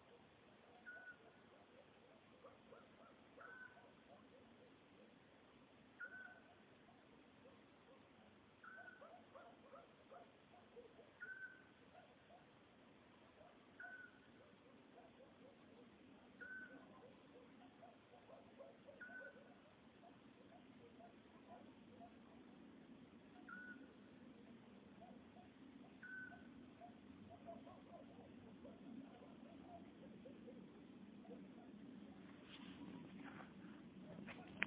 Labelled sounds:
Eurasian Scops Owl (Otus scops)
- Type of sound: call